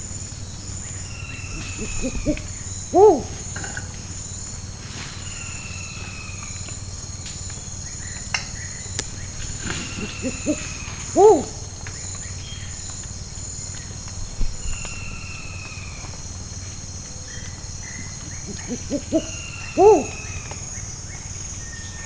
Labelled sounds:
Black-banded Owl (Strix huhula)
- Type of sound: song
- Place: CICRA, Madre de Dios, PE, Peru
- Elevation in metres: 350
- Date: 2006-08-15 17:22
- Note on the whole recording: Habitat: Mixed bamboo. Weather: Clear. Perch height: 15m. Distance to observer: 20m. Id-ed by: SIght. Sex of main vocalizer: Male. Number vocalizing: 1